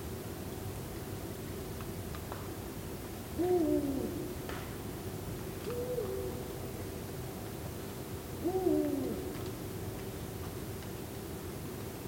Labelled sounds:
Eurasian Eagle-Owl (Bubo bubo)
- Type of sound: song